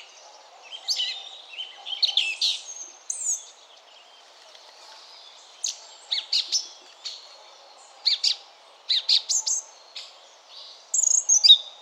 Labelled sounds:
Song Thrush (Turdus philomelos)
- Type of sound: song